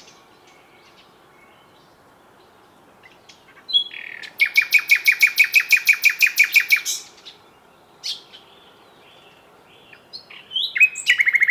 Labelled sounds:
Common Nightingale (Luscinia megarhynchos)
- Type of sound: song